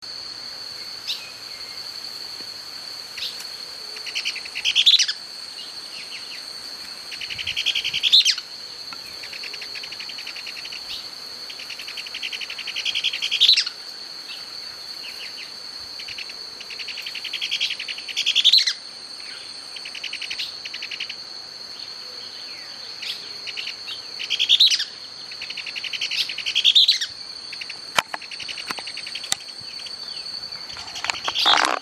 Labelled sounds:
Mouse-colored Tyrannulet (Phaeomyias murina)
- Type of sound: song
- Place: Dezesseis de Novembro, Rio Grande do Sul, Brazil
- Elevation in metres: 140
- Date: 2013-12-12 00:00